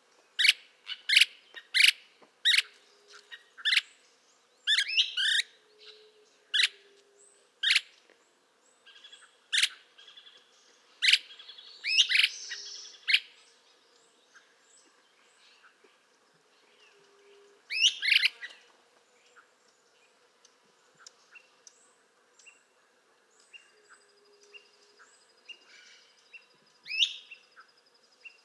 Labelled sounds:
Nutting's Flycatcher (Myiarchus nuttingi)
- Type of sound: call